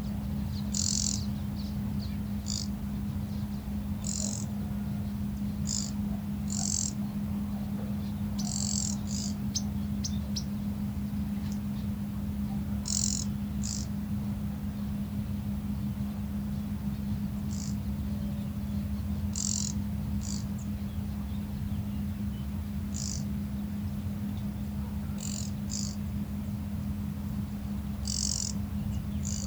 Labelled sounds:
Sedge Warbler (Acrocephalus schoenobaenus)
- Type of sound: call